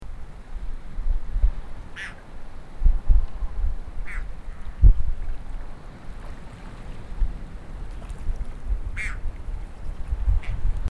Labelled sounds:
Bonaparte's Gull (Chroicocephalus philadelphia)
- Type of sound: call
- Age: adult
- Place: Village (near Norwick), Shetland Islands, Scotland, United Kingdom
- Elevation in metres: 0
- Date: 2021-08-17 09:30
- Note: Calls from bird on water, possibly reacting to nearby Black-headed Gull